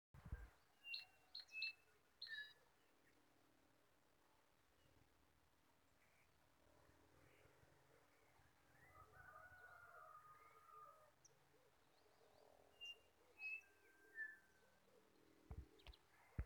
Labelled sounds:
Chinspot Batis (Batis molitor)
- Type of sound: song
- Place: kwakilusu, oloitoktok, Kenya
- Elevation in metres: 1400
- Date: 2017-06-12 07:15